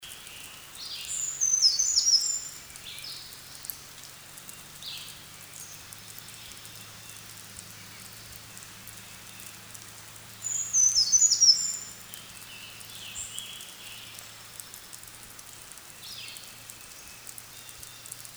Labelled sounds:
Brown Creeper (Certhia americana)
- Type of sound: song
- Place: Cades Cove, Great Smoky Mountains NP, Tennessee, United States
- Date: 2011-04-20 10:15
- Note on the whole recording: Along gravel road near Cades Cove Primitive Baptist Church. Recorded with internal microphone